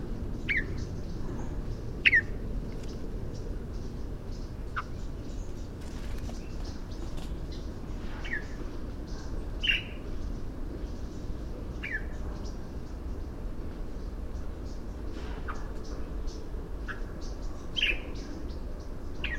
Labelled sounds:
Blue Mockingbird (Melanotis caerulescens)
- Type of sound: song
- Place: Mx, Distrito Federal, Lomas de Bezares, Calle Colina, Mexico
- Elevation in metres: 2400
- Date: 2015-11-11 09:30